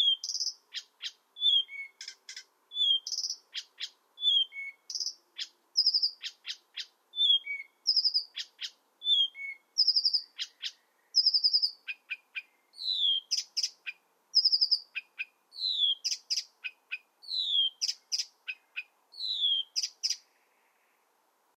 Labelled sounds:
Blyth's Reed Warbler (Acrocephalus dumetorum)
- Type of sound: song